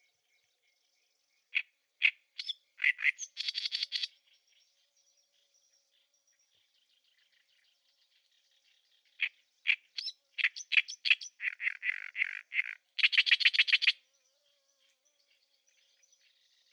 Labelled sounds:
Oriental Reed Warbler (Acrocephalus orientalis)
- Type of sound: song